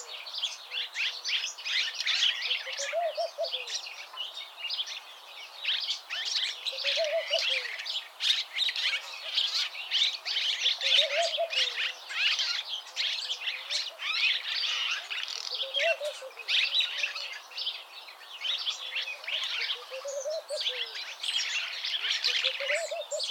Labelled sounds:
Red-rumped Swallow (Cecropis daurica)